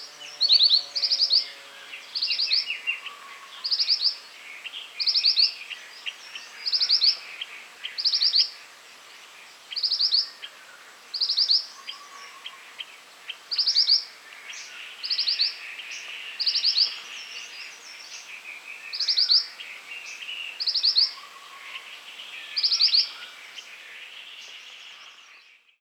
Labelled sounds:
Grey-chinned Minivet (Pericrocotus solaris)
- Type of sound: song